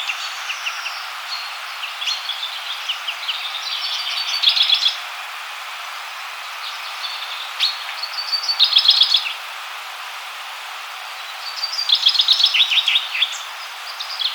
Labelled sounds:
Common Chaffinch (Fringilla coelebs)
- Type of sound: song